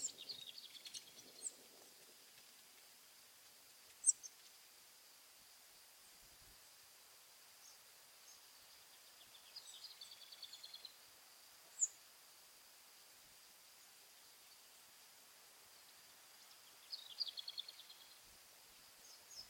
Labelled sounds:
Semicollared Flycatcher (Ficedula semitorquata)
- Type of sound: song